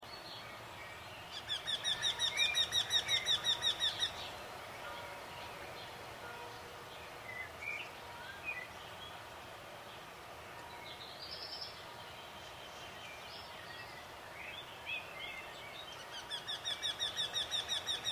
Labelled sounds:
Eurasian Wryneck (Jynx torquilla)
- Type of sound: song
- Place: Roccabruna, Italy
- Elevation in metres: 800
- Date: 2018-05-17 07:30